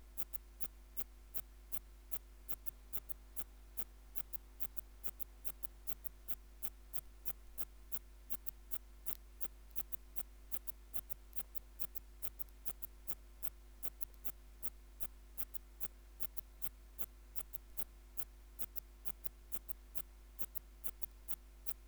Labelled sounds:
Sickle-bearing Bush-cricket (Phaneroptera falcata)